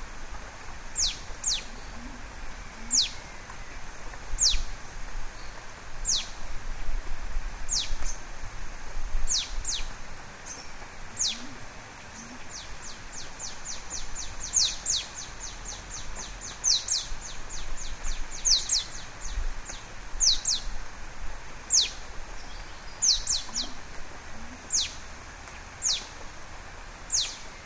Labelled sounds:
Mountain Bulbul (Ixos mcclellandii)
- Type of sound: call